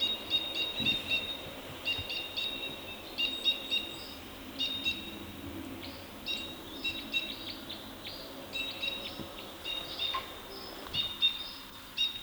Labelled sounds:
Two-barred Crossbill (Loxia leucoptera)